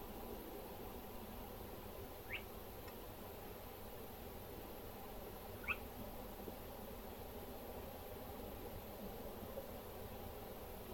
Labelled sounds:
Bluethroat (Luscinia svecica)
- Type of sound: song